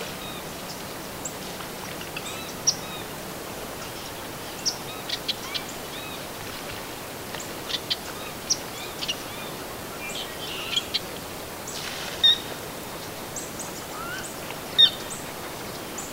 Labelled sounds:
Sora (Porzana carolina)
- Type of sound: call